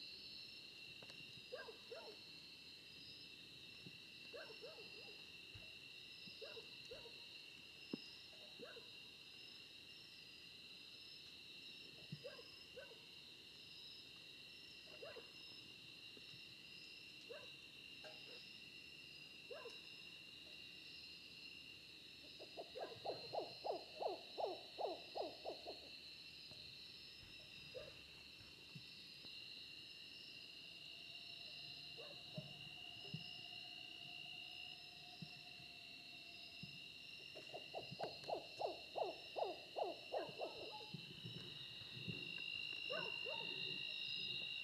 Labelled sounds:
Mottled Owl (Strix virgata)
- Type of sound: song